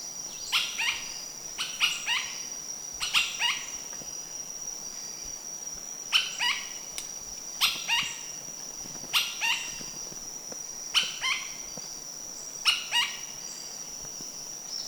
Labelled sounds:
Pernambuco Foliage-gleaner (Automolus lammi)
- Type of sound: call